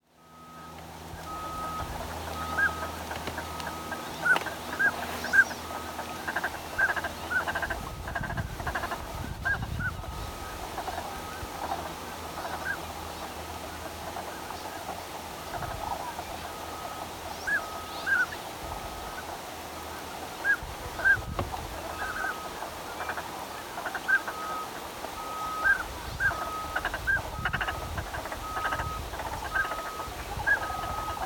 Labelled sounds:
Northern Pintail (Anas acuta)
- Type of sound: call
- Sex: female, male
- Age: adult
- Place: Bosque del Apache WR, Socorro Co., New Mexico, United States
- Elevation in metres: 1400
- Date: 2021-01-14 9:19
- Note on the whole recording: 'chuck' and ' reeb' natural vocalizations of about 100 Pintails foraging in shallow water